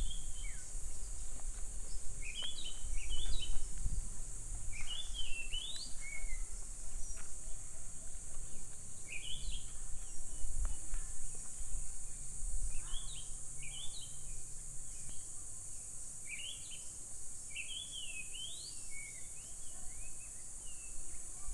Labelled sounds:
Philippine Magpie-Robin (Copsychus mindanensis)